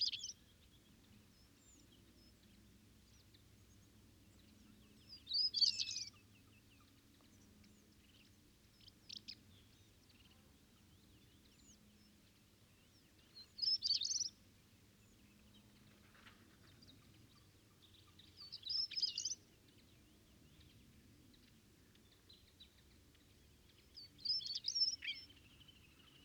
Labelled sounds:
African Stonechat (Saxicola torquatus)
- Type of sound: song